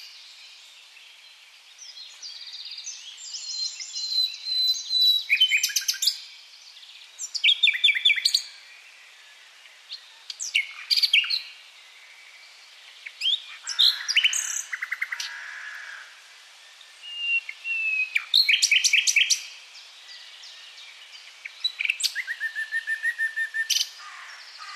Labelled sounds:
Common Nightingale (Luscinia megarhynchos)
- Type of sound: song